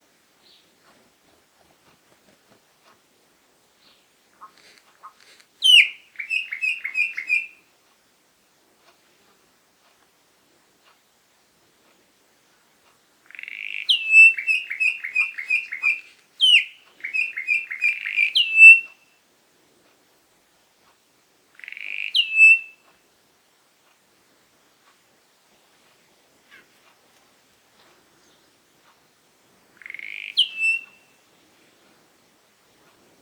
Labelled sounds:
Bokmakierie (Telophorus zeylonus)
- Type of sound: duet, song
- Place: Patatsfontein, Montagu, Western Cape, South Africa
- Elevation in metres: 440
- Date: 2015-05-23 15:20
- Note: Duet: bird 1 (bold) bird 2 (italics) • **bok(hl)bok(hl)-cheer!** • *whirly-whirly-whirly-whirly* • **grrr too!** • *whirly-whirly-whirly-whirly* • **bok(hl)bok(hl)-cheer!** • *whirly-whirly-whirly-whirly* • **grrr too!** • **grrr too!** • **grrr too!**